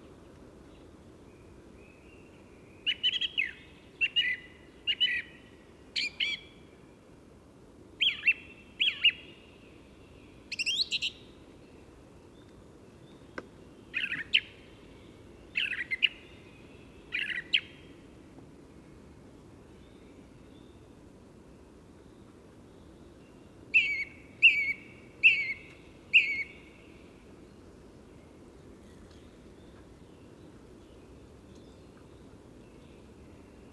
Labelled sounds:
Song Thrush (Turdus philomelos)
- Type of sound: song